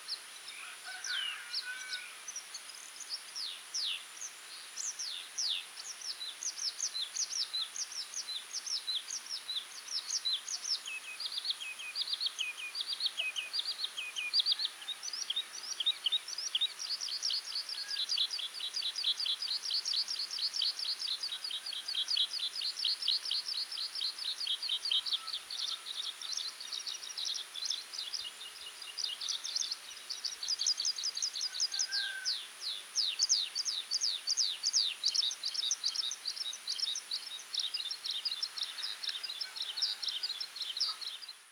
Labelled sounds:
Oriental Skylark (Alauda gulgula)
- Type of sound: song